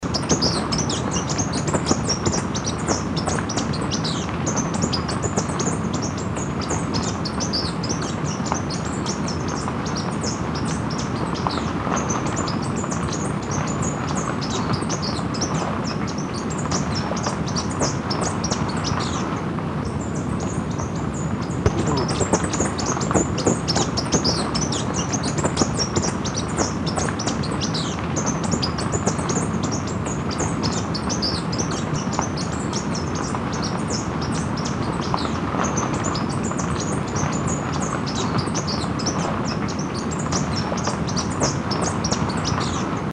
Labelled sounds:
Tacarcuna Warbler (Basileuterus tacarcunae)
- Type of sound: song
- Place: Sitio de Guillen, Chagres National Park, Panama
- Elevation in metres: 750
- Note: Recorded in 1990s on inferior equipment. Used to be subspecies tacarcunae - don't know what it is now